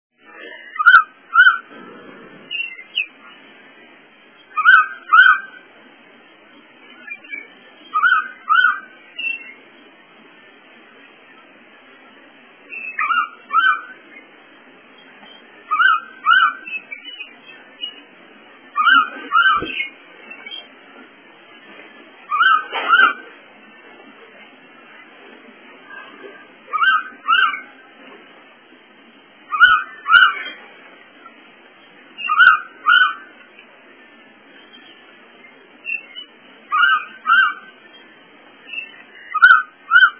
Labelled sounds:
Mangrove Pitta (Pitta megarhyncha)
- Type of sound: song
- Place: Dobaki Camp, Sundarban, South 24 Parganas, West Bengal, India
- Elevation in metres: 0
- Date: 2016-05-27 14:30